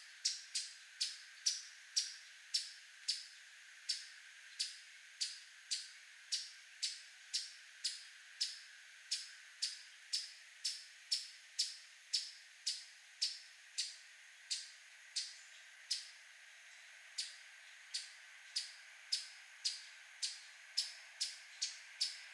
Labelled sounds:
Ovenbird (Seiurus aurocapilla)
- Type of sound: call